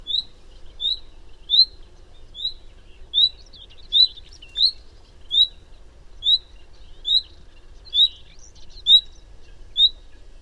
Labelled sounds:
Common Redstart (Phoenicurus phoenicurus)
- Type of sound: call
- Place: Frossay, Loire-Atlantique, Pays de la Loire, France
- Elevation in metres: 0
- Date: 2017-06-04 09:00
- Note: wildtronics mono amplified DR05 Discus on XC and all confirm the same species